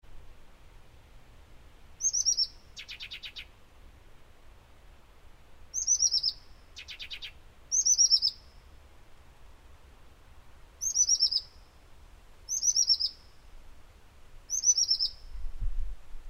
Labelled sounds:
Blyth's Reed Warbler (Acrocephalus dumetorum)
- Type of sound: song
- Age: adult
- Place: Minsk, Minski rajon, Minskaja voblasć, Belarus
- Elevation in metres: 200
- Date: 2020-06-03 02:00